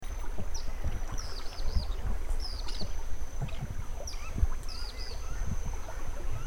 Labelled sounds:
Sooty Swift (Cypseloides fumigatus)
- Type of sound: song
- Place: Forestal Belga (Cruce Caballero), San Pedro, Misiones, Argentina
- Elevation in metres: 420
- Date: 2019-10-16 09:00
- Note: BLL529-02 "AVES ARGENTINAS/AOP Inventario Fauna"